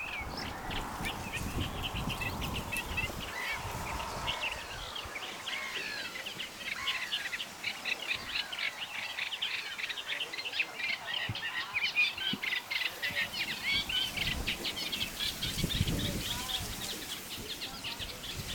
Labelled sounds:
Eurasian Reed Warbler (Acrocephalus scirpaceus)
- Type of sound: song